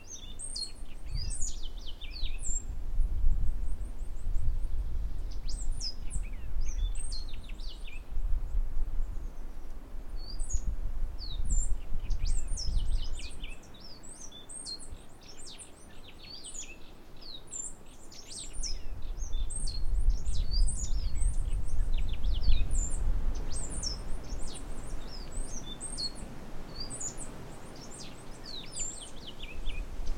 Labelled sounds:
Grey-browed Brushfinch (Arremon assimilis)